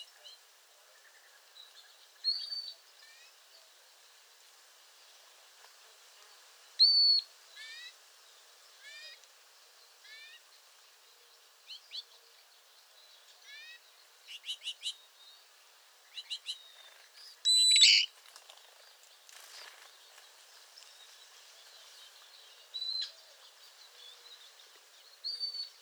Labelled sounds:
Northern Beardless Tyrannulet (Camptostoma imberbe)